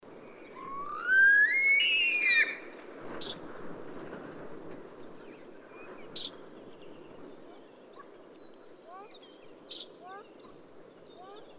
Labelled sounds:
Altai Snowcock (Tetraogallus altaicus)
- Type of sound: song
- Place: Bayankhongorijn Khukh Nuur peak, Mongolia
- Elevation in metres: 3100
- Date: 2013-05-31 07:28